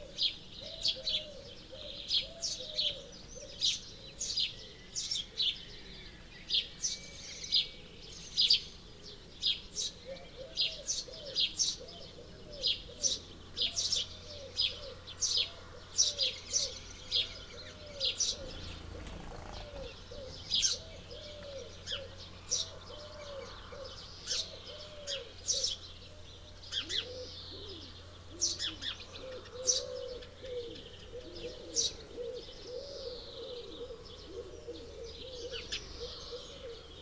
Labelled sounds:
Eurasian Tree Sparrow (Passer montanus)
- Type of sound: call